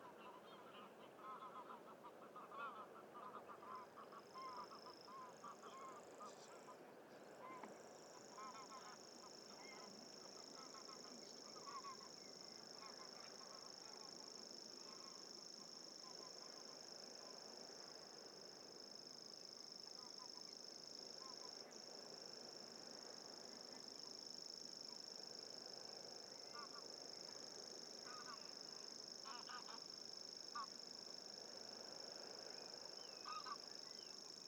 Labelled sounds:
Common Grasshopper Warbler (Locustella naevia)
- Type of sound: song
- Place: Cahore Marsh, Ireland
- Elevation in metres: 0
- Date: 2022-05-06 22:00